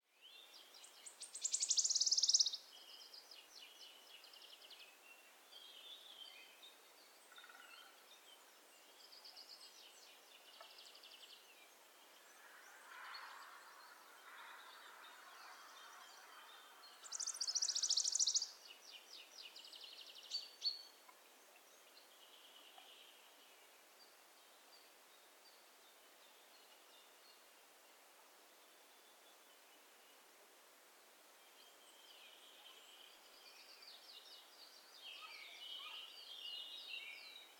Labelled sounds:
Wood Warbler (Phylloscopus sibilatrix)
- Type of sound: song
- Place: Sobibór Forest, Włodawa, włodawski, lubelskie, Poland
- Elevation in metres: 170
- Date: 2022-04-28 11:20
- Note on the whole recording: pine forest with bogs around